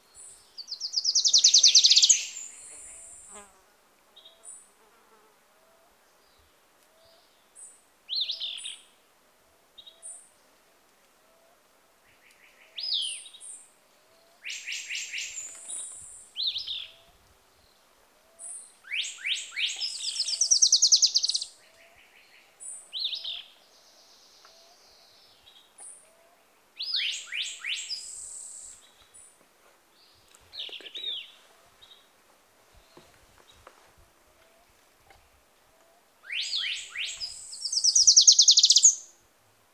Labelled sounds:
Adelaide's Warbler (Setophaga adelaidae)
- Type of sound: song